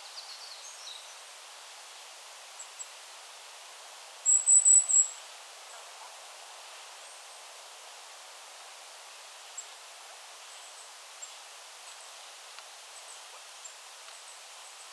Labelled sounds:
Goldcrest (Regulus regulus)